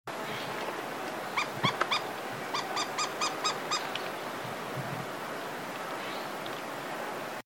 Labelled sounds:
Gila Woodpecker (Melanerpes uropygialis)
- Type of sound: call?
- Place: First Arroyo, Sierra La Laguna, Baja California Sur, Mexico
- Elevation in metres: 740
- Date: 2006-10-11